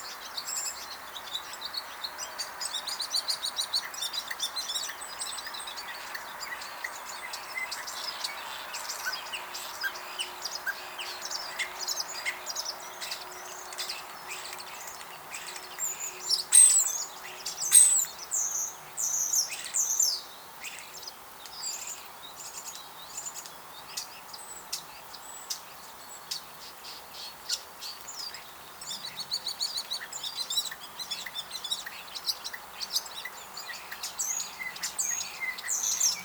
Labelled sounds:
Common Starling (Sturnus vulgaris)